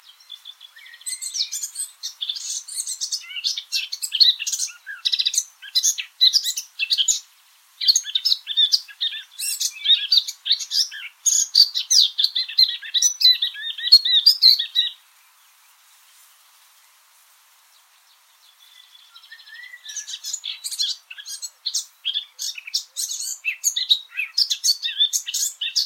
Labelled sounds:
Garden Warbler (Sylvia borin)
- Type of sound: song
- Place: Saint-Louis, Haut-Rhin, Grand Est, France
- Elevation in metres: 240
- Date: 2020-07-03 08:00